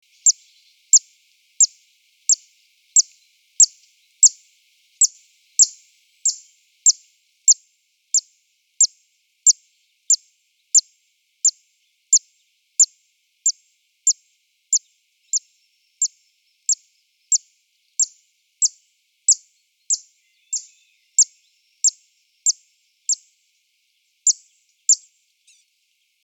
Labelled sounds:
Zitting Cisticola (Cisticola juncidis)
- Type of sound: song
- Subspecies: cisticola
- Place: Gif-sur-Yvette, Essonne, Île-de-France, France
- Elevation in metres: 70
- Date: 2007-08-19 08:30